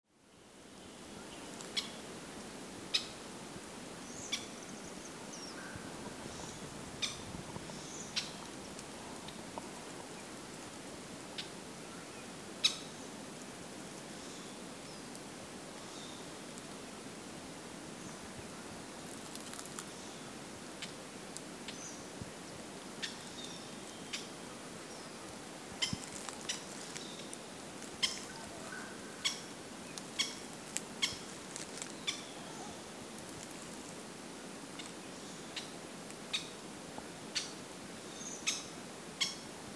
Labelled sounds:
Streaked Flycatcher (Myiodynastes maculatus)
- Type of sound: call
- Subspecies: chapmani
- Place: Reserva Natural La Ceiba (Zapotillo - Loja) Cabeza de Toro, Ecuador
- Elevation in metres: 460
- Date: 2014-02-14 17:30